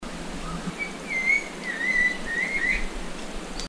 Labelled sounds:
Blue-bellied Parrot (Triclaria malachitacea)
- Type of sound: call
- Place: APA Capivari Monos, São Paulo, SP, Brazil
- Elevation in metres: 700
- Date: 2010-09-20 08:30